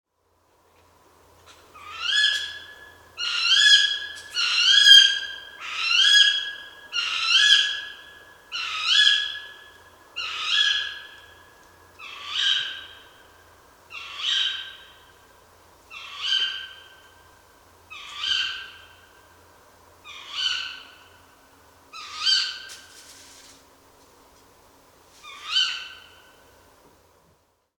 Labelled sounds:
Tawny Owl (Strix aluco)
- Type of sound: call
- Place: Kallerö, Östhammar, Uppland, Sweden
- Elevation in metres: 10
- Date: 2015-10-11 07:56
- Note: In response to playback of Tengmalms owl